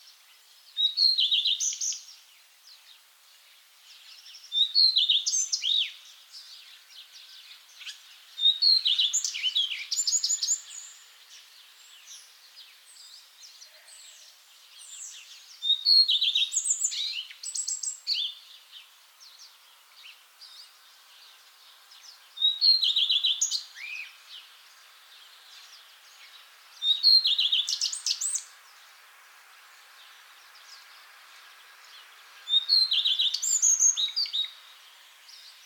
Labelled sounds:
Common Redstart (Phoenicurus phoenicurus)